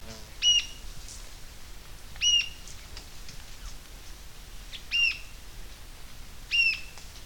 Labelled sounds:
Yellow-billed Jacamar (Galbula albirostris)
- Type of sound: song
- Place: Junglaven area, Amazonas, Venezuela
- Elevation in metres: 100
- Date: 1993-11-01
- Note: ID certainty 100%. (Archiv. tape 41 side A track 33 seq. A)